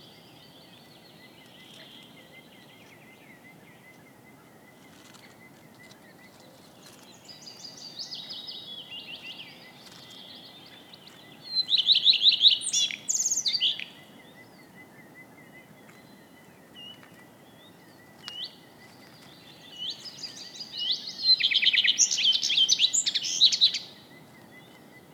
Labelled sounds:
Common Redstart (Phoenicurus phoenicurus)
- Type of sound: song